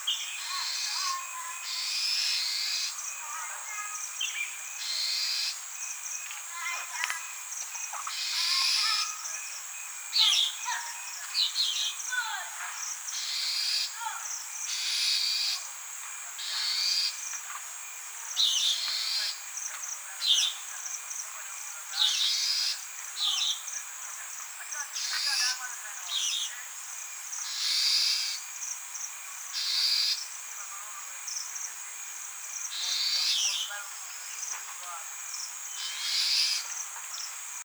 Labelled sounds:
Senegal Parrot (Poicephalus senegalus)
- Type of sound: call
- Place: Coagri, Quinhámel, Biombo, Guinea-Bissau
- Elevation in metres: 10
- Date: 2020-03-13 19:30
- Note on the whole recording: Heard at dusk. Editing: High-pass filter, some amplification. Equipment: Olympus LS-12 digital recorder with internal microphone